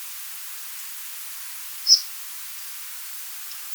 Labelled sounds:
Ortolan Bunting (Emberiza hortulana)
- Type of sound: flight call, nocturnal flight call
- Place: Arnhem, Arnhem, Gelderland, Netherlands
- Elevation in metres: 10
- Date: 2019-08-24 00:56